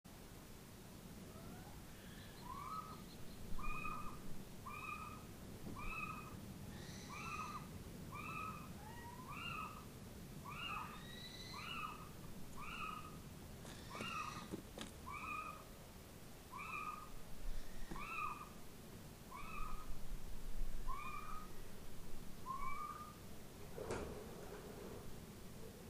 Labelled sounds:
Little Owl (Athene noctua)
- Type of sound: call
- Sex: male
- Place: la lantejuela, sevilla, andalucía, Spain
- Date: 2015-06-11
- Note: Recorded in a great avandoned house. Grabado en un gran cortijo avandonado